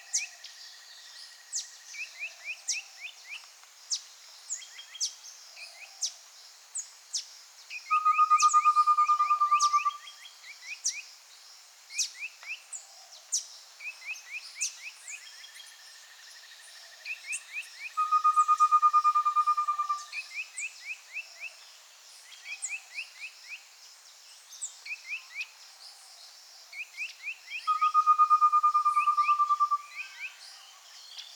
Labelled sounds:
Amazonian Pygmy Owl (Glaucidium hardyi)
- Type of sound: song